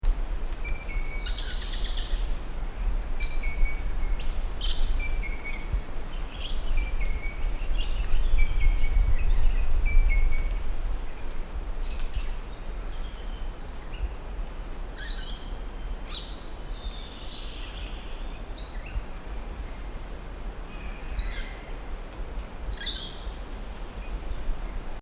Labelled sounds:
Scaly-breasted Lorikeet (Trichoglossus chlorolepidotus)
- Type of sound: call
- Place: Mt Lewis, Atherton Tableland, Qld, Australia
- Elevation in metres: 1000